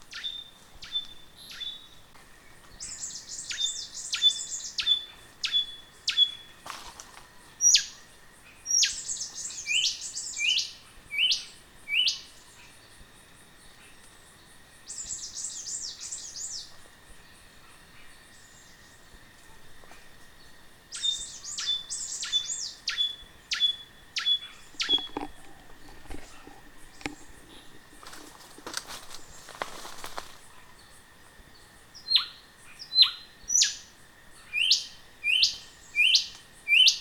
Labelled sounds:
Regent Whistler (Pachycephala schlegelii)
- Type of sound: call
- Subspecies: schlegelii
- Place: Manyimbou, Arfak, Papua Barat, Indonesia
- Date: 1997-10-15 17:40